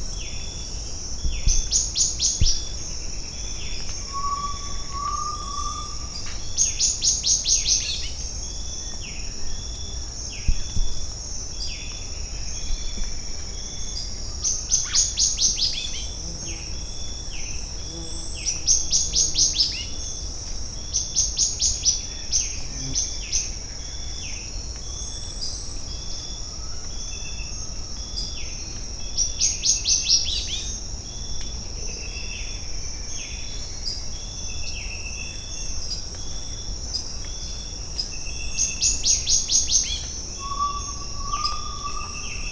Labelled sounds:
Plain Xenops (Xenops minutus)
- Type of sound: song